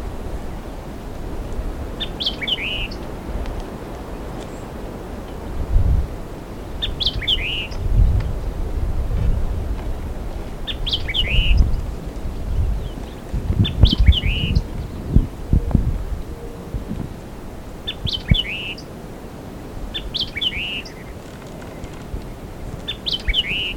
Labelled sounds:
White-eyed Vireo (Vireo griseus)
- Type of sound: song